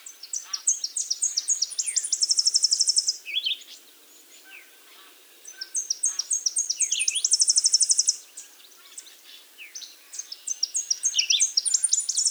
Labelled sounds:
Tennessee Warbler (Leiothlypis peregrina)
- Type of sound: song